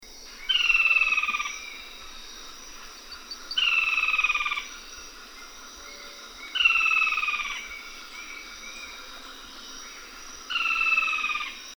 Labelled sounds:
Chestnut-crowned Foliage-gleaner (Automolus rufipileatus)
- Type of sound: call
- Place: Uruará, Uruará, Pará, Brazil
- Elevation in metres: 150
- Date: 2017-08-25 07:30